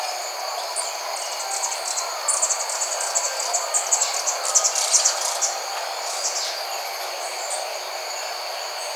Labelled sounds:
Antillean Mango (Anthracothorax dominicus)
- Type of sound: flight call
- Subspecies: dominicus
- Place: Los Limones, Dominican Republic
- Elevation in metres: 280
- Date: 2014-09-30 08:00
- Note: Code: DOMINIC_1901